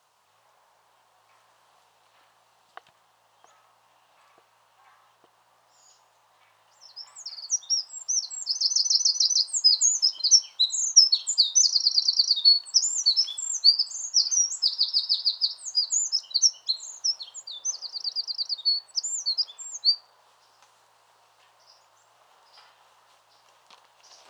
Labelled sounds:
Eurasian Wren (Troglodytes troglodytes)
- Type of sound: song
- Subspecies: islandicus
- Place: Northeastern Region, Iceland
- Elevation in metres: 280
- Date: 2018-07-31 06:00